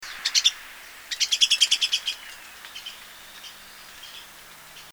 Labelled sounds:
Pine Siskin (Spinus pinus)
- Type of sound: call
- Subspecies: pinus
- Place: Lowell Point, Kenai Peninsula, Alaska, United States
- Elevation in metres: 30
- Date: 2015-06-06 04:48